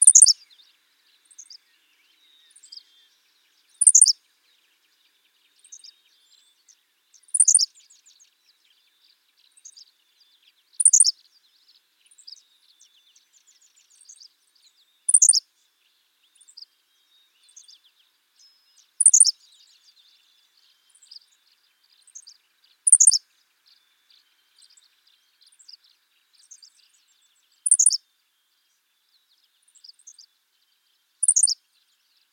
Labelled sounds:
Henslow's Sparrow (Centronyx henslowii)
- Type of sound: song